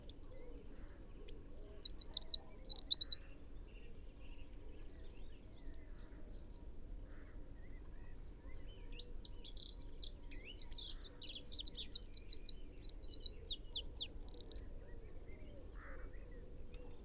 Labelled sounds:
Eurasian Wren (Troglodytes troglodytes)
- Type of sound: song
- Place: Ryedale District (near West Lutton), North Yorkshire, England, United Kingdom
- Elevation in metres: 100
- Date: 2016-02-16 06:54